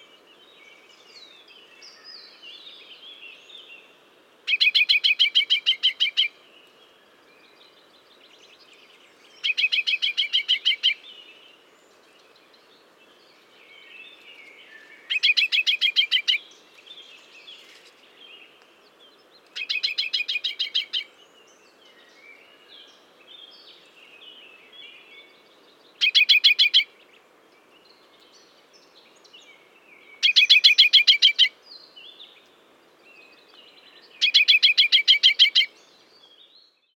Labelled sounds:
Common Chaffinch (Fringilla coelebs)
- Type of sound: alarm call